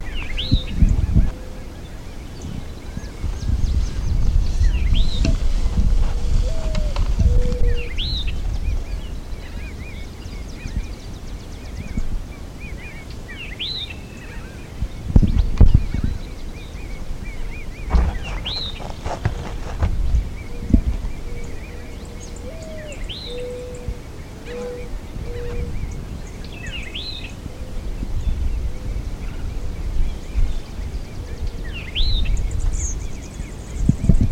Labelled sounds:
White-eyed Vireo (Vireo griseus)
- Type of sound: song
- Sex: male
- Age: adult
- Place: Brownsville, Cameron County, Texas, United States
- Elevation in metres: 0
- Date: 1999-04-11 14:00
- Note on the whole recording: Another WEVI in background. Part of a study of WEVI songs in South Texas